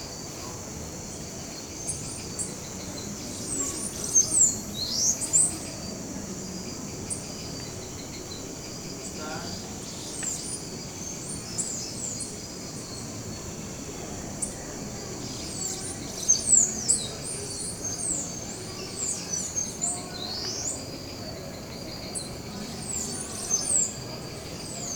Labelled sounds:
Bananaquit (Coereba flaveola)
- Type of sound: song